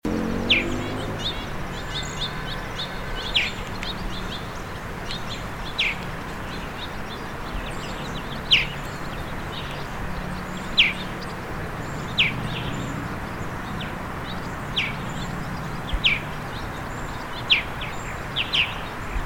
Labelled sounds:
Purple Martin (Progne subis)